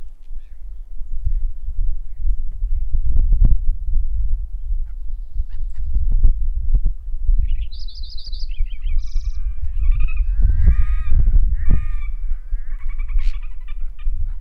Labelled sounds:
Lincoln's Sparrow (Melospiza lincolnii)
- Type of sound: song
- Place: Frame Lake West Park (near Yellowknife), Fort Smith Region, Northwest Territories, Canada
- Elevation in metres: 190
- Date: 2019-05-18 07:30